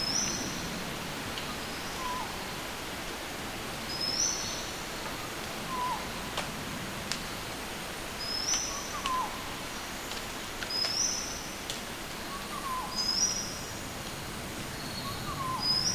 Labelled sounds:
Philippine Oriole (Oriolus steerii)
- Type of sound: song